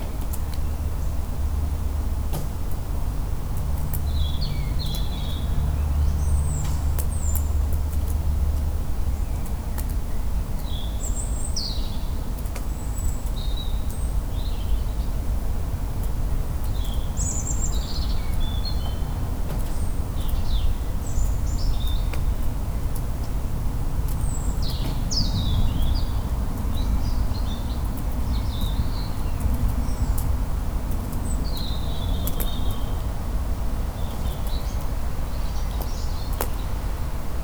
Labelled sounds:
European Robin (Erithacus rubecula)
- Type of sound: song